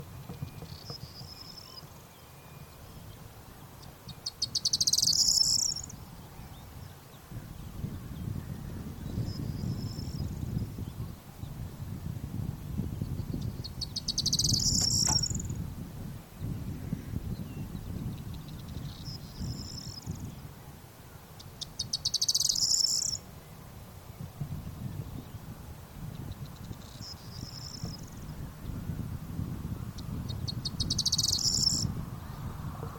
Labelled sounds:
Corn Bunting (Emberiza calandra)
- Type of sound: song
- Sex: male
- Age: adult
- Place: Coudray, Mayenne, Pays de la Loire, France
- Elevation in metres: 70
- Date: 2021-05-29 16:00